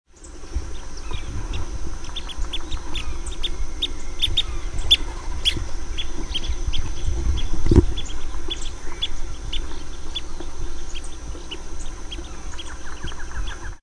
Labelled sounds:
Collared Plover (Charadrius collaris)
- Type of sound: call
- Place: Rio Heath, opposite Pto. Juliaca, Bolivia
- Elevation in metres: 200
- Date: 2011-06-06 6:55
- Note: 2 in flight, being chased by Pied Lapwing